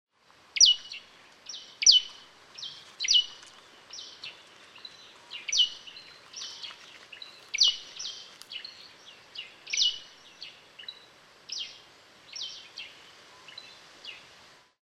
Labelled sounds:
Singing Cisticola (Cisticola cantans)
- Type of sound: song
- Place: Tujering, Gambia
- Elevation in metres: 20
- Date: 2018-06-25 07:00